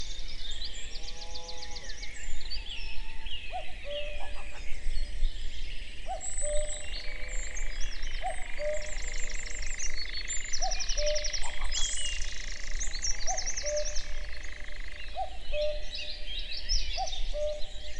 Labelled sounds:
Common Cuckoo (Cuculus canorus)
- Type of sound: call, song
- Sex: male
- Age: adult
- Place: Bishops Wood, near Chipnall, Shropshire/Staffordshire, England, United Kingdom
- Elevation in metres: 140
- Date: 2021-05-18 04:00
- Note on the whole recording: Male calls and song